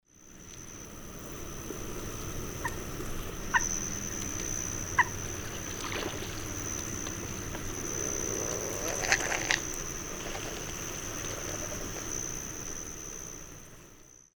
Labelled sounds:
Common Gallinule (Gallinula galeata)
- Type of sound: call, calls
- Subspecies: pauxilla
- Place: Guayas: "Ecuasal", near Salinas, Santa Elena Peninsula, Ecuador
- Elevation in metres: 10